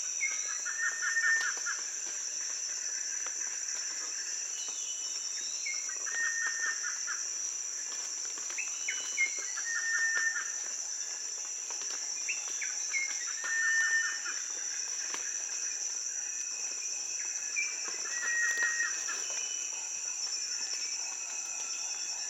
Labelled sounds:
Brown Illadopsis (Illadopsis fulvescens)
- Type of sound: song